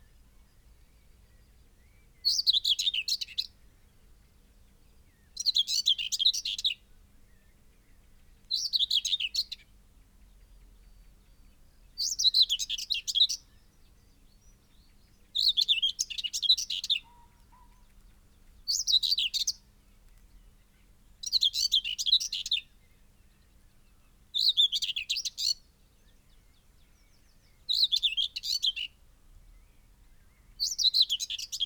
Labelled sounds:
Common Whitethroat (Curruca communis)
- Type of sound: song